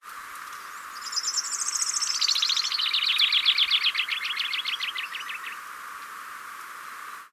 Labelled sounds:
Rufous-eared Brushfinch (Atlapetes rufigenis)
- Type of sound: call
- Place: Llanganuco lake area, Ancash, Peru
- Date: 2008-07-24 07:00
- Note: ID certainty 100%. (Archiv. tape 531 side A track 94 seq. A)